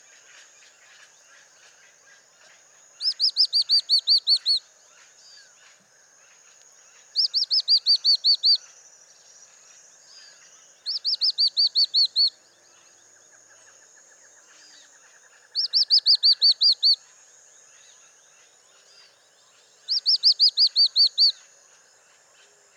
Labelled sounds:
Tropical Gnatcatcher (Polioptila plumbea)
- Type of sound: song
- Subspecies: anteocularis
- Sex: male
- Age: adult
- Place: Piedras, Tolima, Colombia
- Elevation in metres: 650
- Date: 2022-04-17 07:30
- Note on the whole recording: Same individual as XC716422